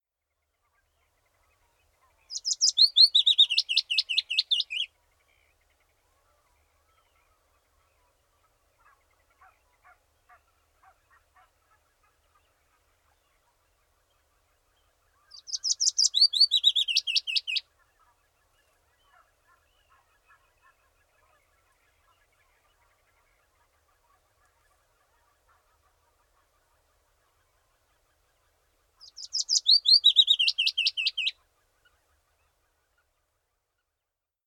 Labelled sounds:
Willow Warbler (Phylloscopus trochilus)
- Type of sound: song
- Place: Lövöbådan, Västerbottens län, Sweden
- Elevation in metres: 0
- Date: 2019-05-19 21:00